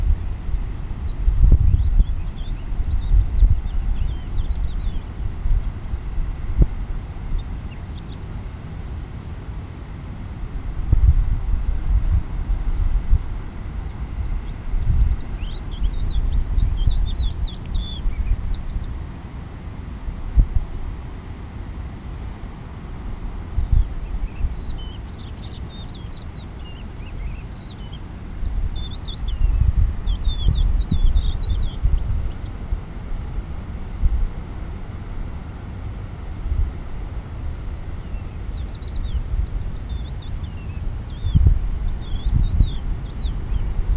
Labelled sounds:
Crested Lark (Galerida cristata)
- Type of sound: song
- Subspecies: cristata
- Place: Biscarrosse, Landes, Aquitaine, France
- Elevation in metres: 10
- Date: 2015-06-08 11:30
- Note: Sand dune on the seacoast, with wind and waves in the background. Arid area with scattered bushes of typical sandy vegetation. We are at the edge of the pine forest and above the beach. These small birds (passerines) are flying from bush to bush in the sand dune, but the hard light does not allow to identify them. Probably warblers, but I don't know what this species is! The only birds visible in this area are Luscinia megarhynchos, Turdus merula, Fringilla coelebs and Sturnus vulgaris. My apologies for this low quality recording but the wind is obvious in this area. I need some help please. Thank you in advance. Kind regards, Nicole